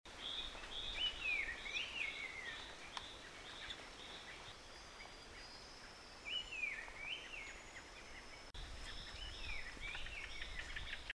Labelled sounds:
Slate-colored Grosbeak (Saltator grossus)
- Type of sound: song
- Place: Cerro Vistamares, Chagres NP, Panama
- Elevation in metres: 800
- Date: 2011-04-07
- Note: Bird not seen. 95% cetainty